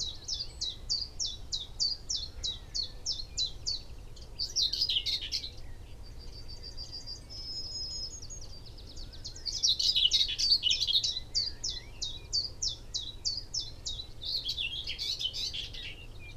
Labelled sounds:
Common Chiffchaff (Phylloscopus collybita)